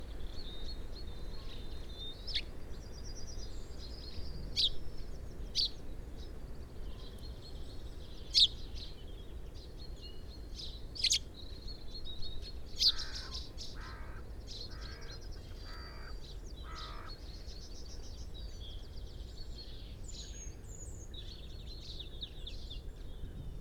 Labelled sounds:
Eurasian Tree Sparrow (Passer montanus)
- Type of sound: call
- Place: Ryedale District (near West Heslerton), North Yorkshire, England, United Kingdom
- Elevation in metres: 170
- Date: 2017-04-05 07:40